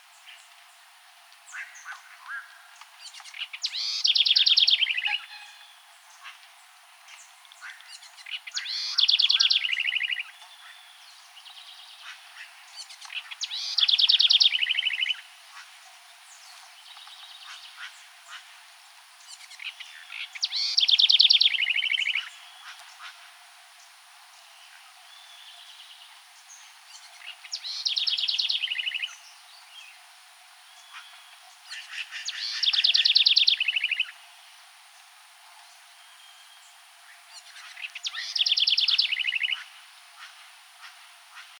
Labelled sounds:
House Wren (Troglodytes aedon)
- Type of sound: song